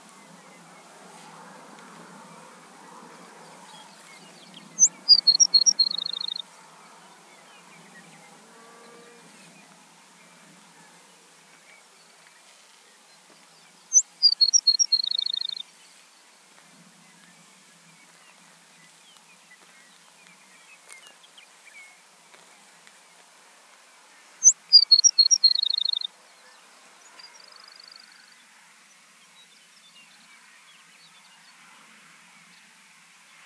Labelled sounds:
Baird's Sparrow (Centronyx bairdii)
- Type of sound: song